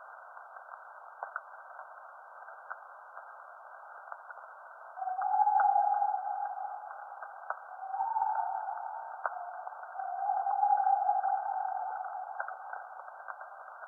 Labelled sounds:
Tawny Owl (Strix aluco)
- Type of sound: song